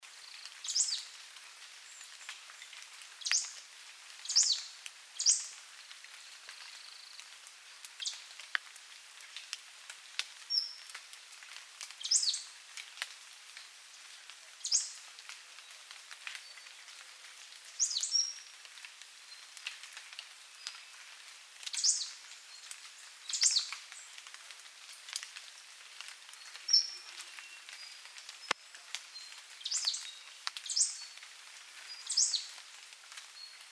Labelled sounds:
Red-collared Myzomela (Myzomela rosenbergii)
- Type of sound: call
- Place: nr German Camp, Syoubri, Arfak Mountains, Indonesia
- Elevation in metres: 2000
- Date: 2018-11-20 17:37